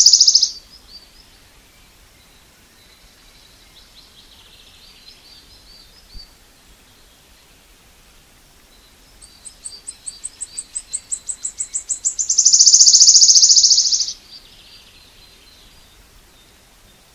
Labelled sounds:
Wood Warbler (Phylloscopus sibilatrix)